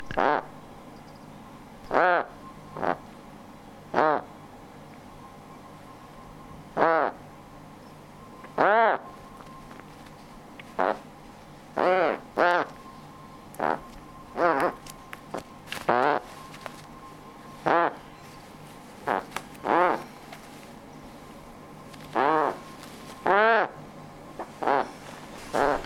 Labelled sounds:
Atlantic Puffin (Fratercula arctica)
- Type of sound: call
- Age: juvenile
- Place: Den Haag, Den Haag, Zuid-Holland, Netherlands
- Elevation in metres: 0
- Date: 2019-10-04 09:57
- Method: field recording, in the hand
- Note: In birdcare center 'De Wulp'. Includes wingflapping